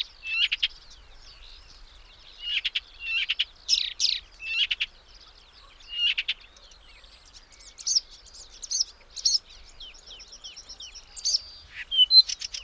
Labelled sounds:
Blyth's Reed Warbler (Acrocephalus dumetorum)
- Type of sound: song